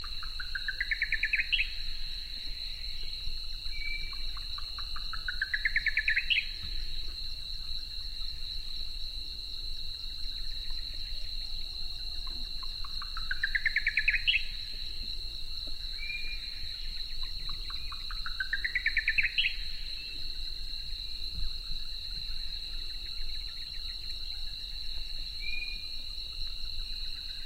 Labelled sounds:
Buff-collared Nightjar (Antrostomus ridgwayi)
- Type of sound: song
- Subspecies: ridgwayi
- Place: Maninalcingo. entre Ahuehuetltlan y Piaxtla, Puebla, Mexico
- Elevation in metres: 1500
- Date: 2016-08-12 06:30